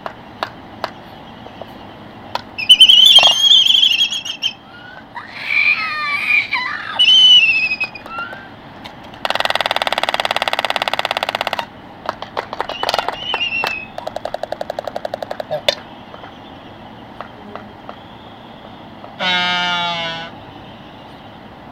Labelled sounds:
Laysan Albatross (Phoebastria immutabilis)